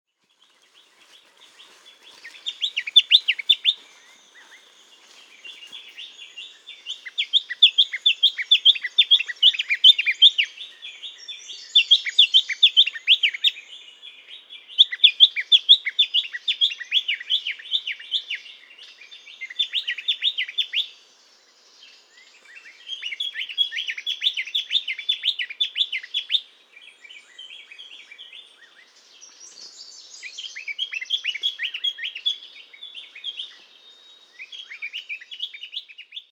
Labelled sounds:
Dark Newtonia (Newtonia amphichroa)
- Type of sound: song
- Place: Toamasina Province; Andasibe-Mantadia National Park, Mantadia, Madagascar
- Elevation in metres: 950
- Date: 2015-10-26 08:44